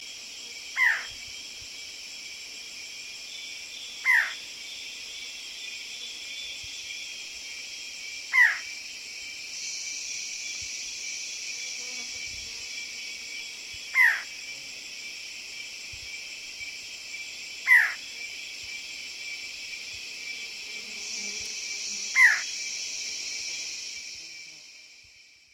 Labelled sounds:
Mouse-colored Antshrike (Thamnophilus murinus)
- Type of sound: call
- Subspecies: cayennensis
- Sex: female
- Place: Reserve Naturelle Regionale Tresor, Roura, French Guiana
- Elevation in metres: 240
- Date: 2017-09-04 10:00
- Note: At close range. Contacts calls from a female foraging on the ground. Male nearby